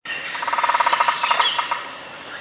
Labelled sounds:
White-browed Piculet (Sasia ochracea)
- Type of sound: drumming
- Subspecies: ochracea
- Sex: male
- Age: adult
- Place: Cát Tiên National Park, Tân Phú, Dong Nai, Vietnam
- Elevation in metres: 130
- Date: 2023-03-23 07:30